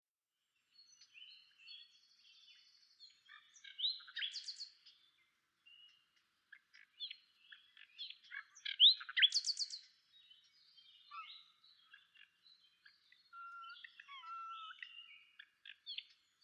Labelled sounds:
Common Nightingale (Luscinia megarhynchos)
- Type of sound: song
- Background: (Achtergrond: Winterkoning)
- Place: De Biesbosch, Noord-Brabant, Netherlands
- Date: 2007-04-15 10:30